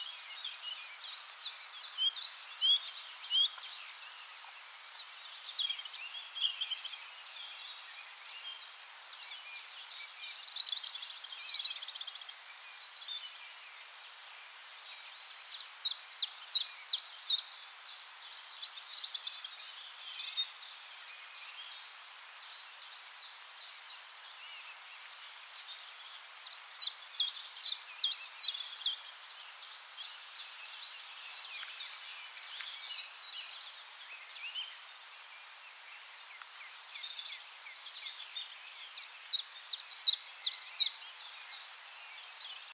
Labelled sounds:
Common Chiffchaff (Phylloscopus collybita)